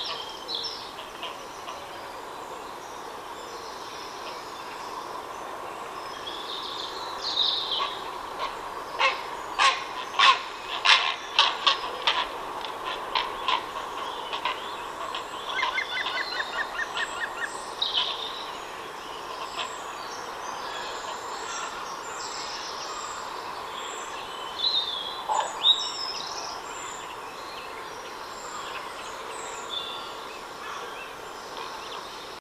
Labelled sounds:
Grey Heron (Ardea cinerea)
- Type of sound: call